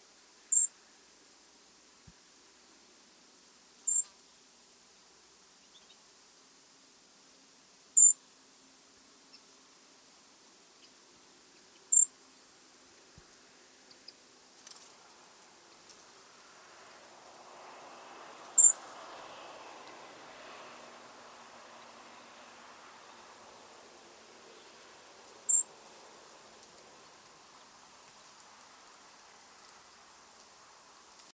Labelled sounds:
European Robin (Erithacus rubecula)
- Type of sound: call